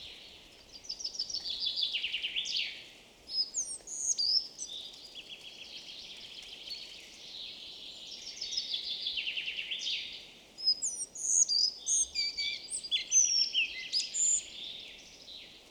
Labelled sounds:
Collared Flycatcher (Ficedula albicollis)
- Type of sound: song